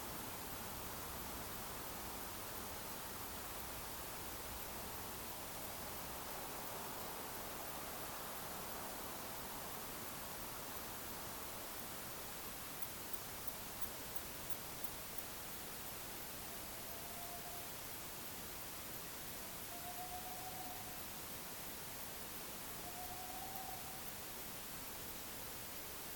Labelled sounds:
Boreal Owl (Aegolius funereus)
- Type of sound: song